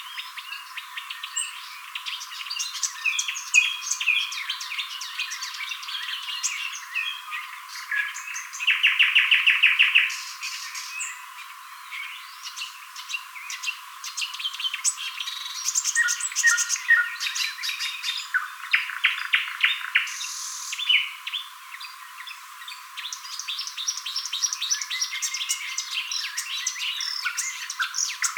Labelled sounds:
Marsh Warbler (Acrocephalus palustris)